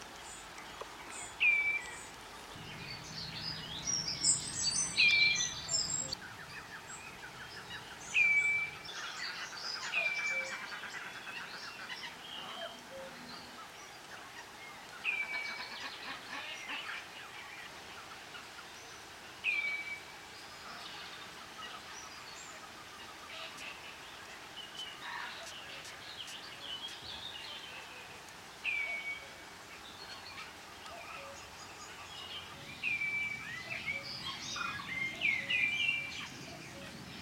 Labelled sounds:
Common Redshank (Tringa totanus)
- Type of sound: call
- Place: Saint-Jean-le-Thomas, Manche, Normandie, France
- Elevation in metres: 10
- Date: 2022-05-03 22:00